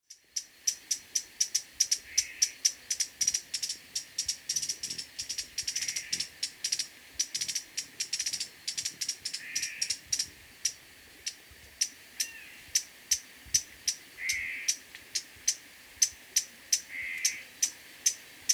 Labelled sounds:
Violet-capped Woodnymph (Thalurania glaucopis)
- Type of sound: song
- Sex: female
- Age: adult
- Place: Lençóis, State of Bahia, Brazil
- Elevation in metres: 750
- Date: 2020-06-24 09:30